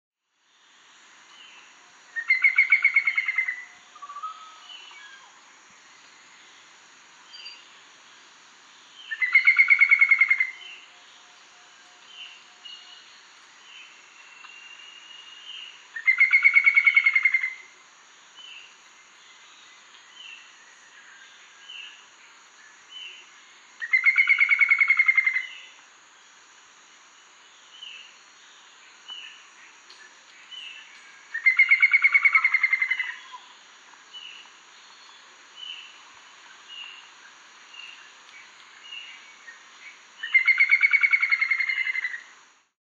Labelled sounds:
Dusky Antbird (Cercomacroides tyrannina)
- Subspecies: saturatior